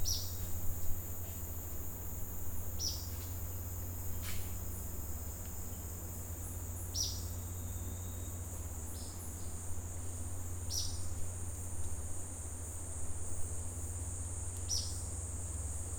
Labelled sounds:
Ornate Flycatcher (Myiotriccus ornatus)
- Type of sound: song